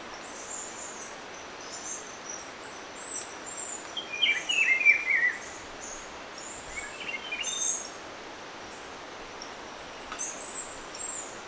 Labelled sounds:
Black-billed Peppershrike (Cyclarhis nigrirostris)
- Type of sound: song